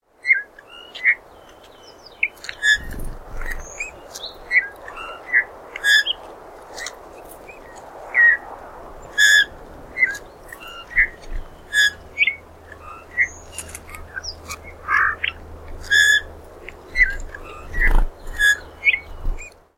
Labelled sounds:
Eurasian Bullfinch (Pyrrhula pyrrhula)
- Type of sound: song
- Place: Tarvaala, Laukaa, Central Finland, Finland
- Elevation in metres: 90
- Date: 2010-03-24 07:00